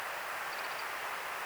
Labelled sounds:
Temminck's Stint (Calidris temminckii)
- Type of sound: nocturnal flight call
- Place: Arrondissement d'Arles (near Arles), Bouches-du-Rhone, Provence-Alpes-Côte d'Azur, France
- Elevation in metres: 0
- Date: 2022-04-06 05:00